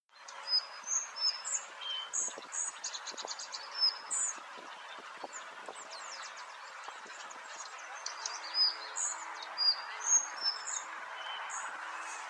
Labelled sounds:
Collared Flycatcher (Ficedula albicollis)
- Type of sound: song
- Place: Osijek, Općina Osijek, Osječko-baranjska županija, Croatia
- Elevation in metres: 80
- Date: 2021-04-23 10:00
- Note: high pass filter; with Anita Rakitić same bird as XC641920, XC657643, XC657645